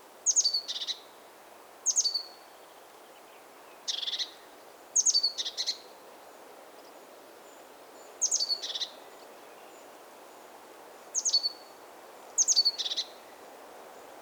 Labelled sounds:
African Blue Tit (Cyanistes teneriffae)
- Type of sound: alarm call